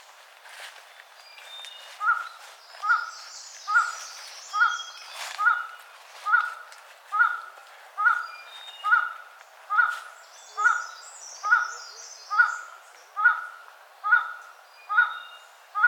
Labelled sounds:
Highland Tinamou (Nothocercus bonapartei)
- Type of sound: song
- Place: Monteverde Cloudforest Reserve, Puntarenas, Costa Rica
- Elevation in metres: 1700
- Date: 2022-04-21 08:00